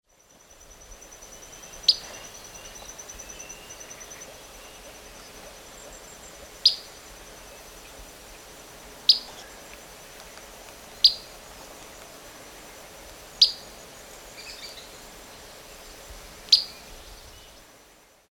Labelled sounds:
Snowy-throated Kingbird (Tyrannus niveigularis)
- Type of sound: call, calls
- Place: Loja: SW of Zapotillo, Ecuador
- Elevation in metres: 150